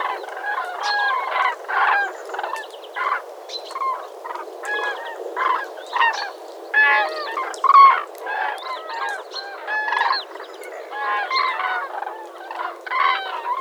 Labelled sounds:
Common Crane (Grus grus)
- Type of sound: flight call